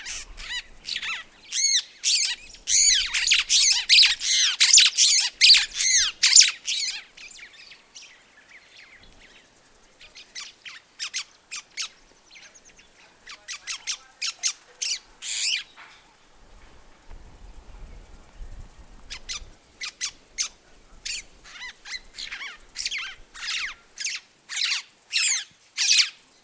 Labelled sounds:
White-browed Sparrow-Weaver (Plocepasser mahali)
- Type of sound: call, song
- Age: adult
- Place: Anamalia Lodge, Afar Zone 3, Afar, Ethiopia
- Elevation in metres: 750
- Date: 2019-10-23 13:00
- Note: Recorded with my ZOOM H5 Handy Recorder. High pass filter applied with Audacity 2 birds, one on the ground and one sitting at a nest in the tree and they were calling or singing